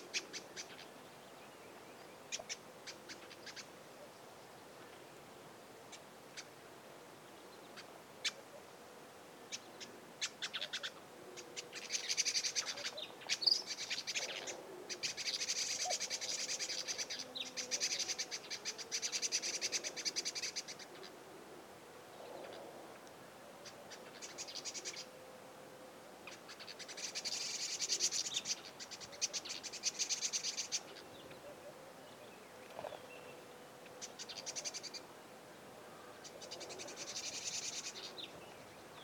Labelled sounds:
Karoo Scrub Robin (Cercotrichas coryphoeus)